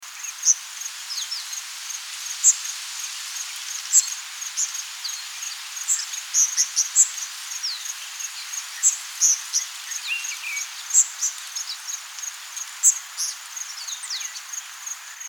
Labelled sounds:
White-eyed Slaty Flycatcher (Melaenornis fischeri)
- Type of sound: call
- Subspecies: nyikensis
- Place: Malawi - Luwawa Forest Lodge area, Mzimba, Northern Region, Malawi
- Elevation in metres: 1600
- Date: 2015-11-28 16:51
- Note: Same bird as XC364763